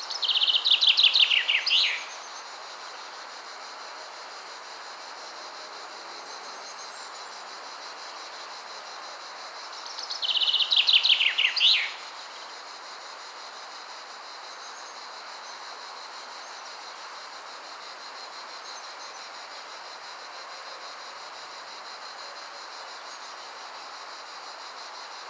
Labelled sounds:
Common Chaffinch (Fringilla coelebs)
- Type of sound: song